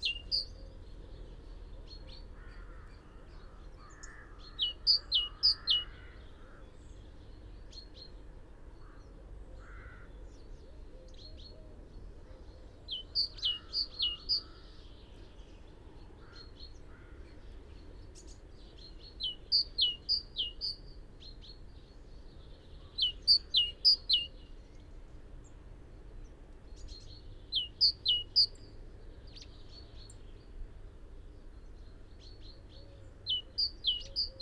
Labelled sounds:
Great Tit (Parus major)
- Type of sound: call